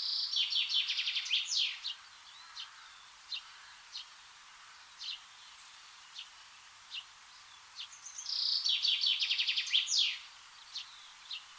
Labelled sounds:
Common Chaffinch (Fringilla coelebs)
- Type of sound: song